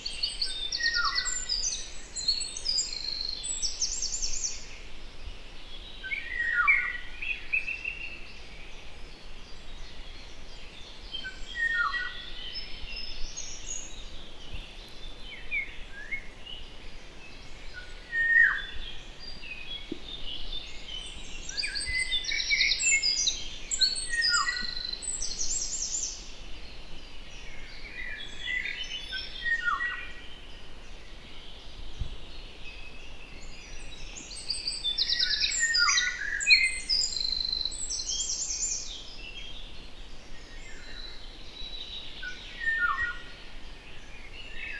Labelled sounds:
Eurasian Golden Oriole (Oriolus oriolus)
- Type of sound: song
- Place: Brandenburg (near Zehdenick), Brandenburg, Germany
- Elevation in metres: 50
- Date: 2017-05-26 15:00